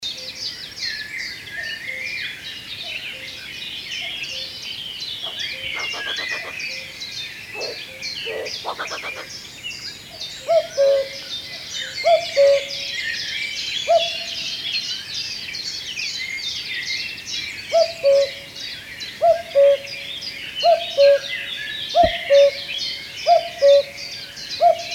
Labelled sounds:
Common Cuckoo (Cuculus canorus)
- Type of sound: song
- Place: Konvalvej, Hundested, Denmark
- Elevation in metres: 8
- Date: 2020-06-17 03:45